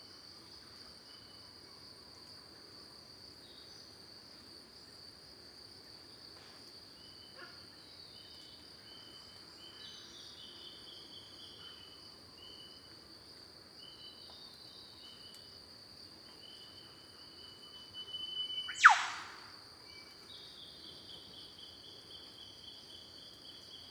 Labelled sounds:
Eastern Whipbird (Psophodes olivaceus)
- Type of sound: song